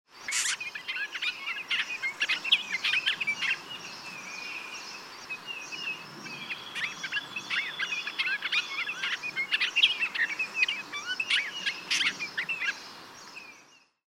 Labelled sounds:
Grey-headed Bullfinch (Pyrrhula erythaca)
- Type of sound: song
- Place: Beishan National Forest Park, Qinghai, China
- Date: 2019-07-06 17:00